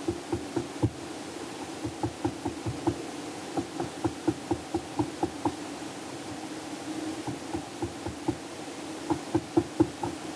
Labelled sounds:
Black Woodpecker (Dryocopus martius)
- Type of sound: drumming